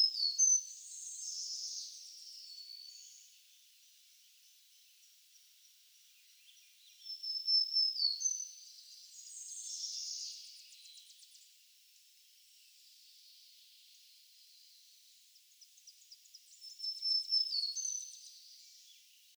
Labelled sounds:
Black-throated Green Warbler (Setophaga virens)
- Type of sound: song